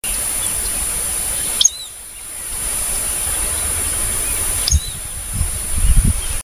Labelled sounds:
Spectacled Tyrant (Hymenops perspicillatus)
- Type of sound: call
- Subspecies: andinus
- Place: Lago Budi, IX Región, Chile
- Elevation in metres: 50
- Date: 2008-02-18 10:27
- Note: Female Call, Chilean Name: Run-run hembra